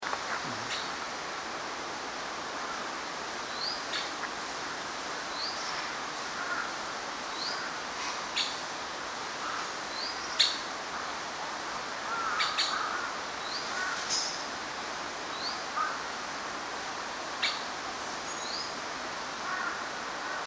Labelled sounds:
Great Spotted Woodpecker (Dendrocopos major)
- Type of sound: call
- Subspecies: stresemanni
- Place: west of Gawacun and Qiujixiang, Sichuan, China
- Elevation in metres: 2700
- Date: 2014-07-18 14:40
- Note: Two birds in trees along road to small town (Gawacun) northeast of Baxi. River noise in the background. Recorded with internal microphone of Edirol R09-HR